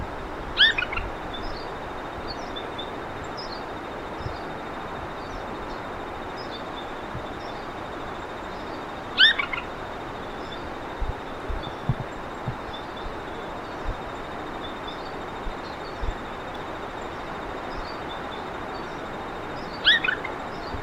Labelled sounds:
Great Elaenia (Elaenia dayi)
- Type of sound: call
- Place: Acampamento base do Monte Roraima, Venezuela
- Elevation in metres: 1900
- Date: 2017-02-04 07:00